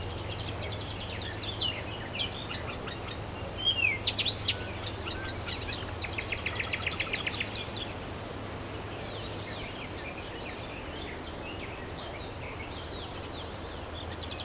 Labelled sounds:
Blyth's Reed Warbler (Acrocephalus dumetorum)
- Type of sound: song